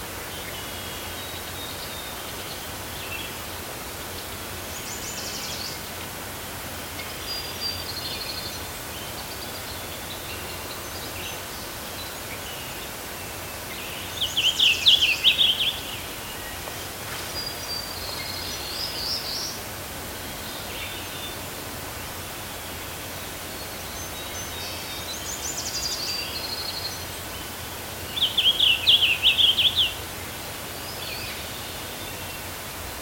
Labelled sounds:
Blue Grosbeak (Passerina caerulea)
- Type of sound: song